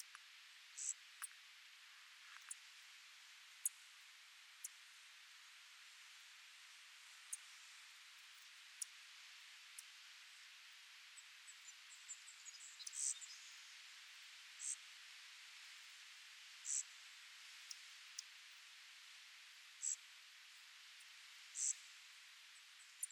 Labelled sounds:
Savannah Sparrow (Passerculus sandwichensis)
- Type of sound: call